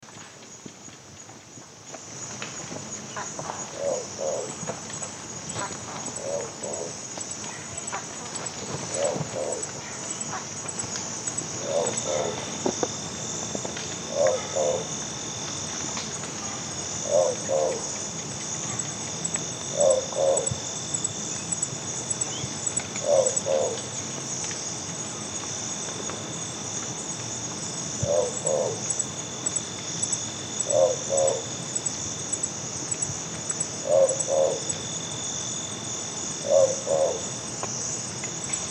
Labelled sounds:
Australian Boobook (Ninox boobook)
- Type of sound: call
- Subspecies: moae
- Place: Leti Moa Lakor, Maluku Barat Daya, Maluku, Indonesia
- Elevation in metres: 90
- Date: 2013-10-23 18:48
- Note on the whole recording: [A possible future split]